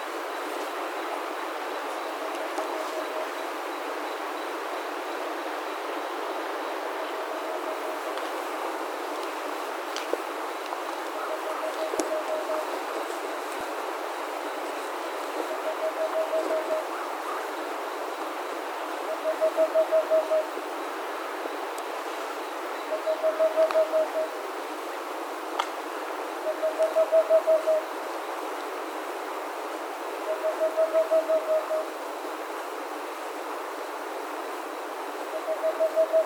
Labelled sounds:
Whiskered Screech Owl (Megascops trichopsis)